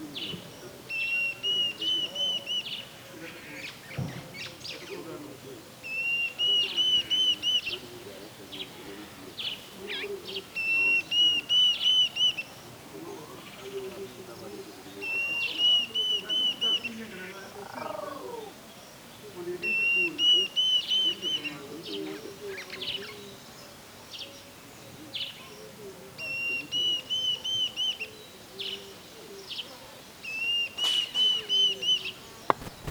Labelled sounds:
Diederik Cuckoo (Chrysococcyx caprius)
- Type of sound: song
- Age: adult
- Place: Gwassi South (near Magunga), Gwassi, Homa Bay County, Kenya
- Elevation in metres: 1200
- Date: 2023-06-02 07:00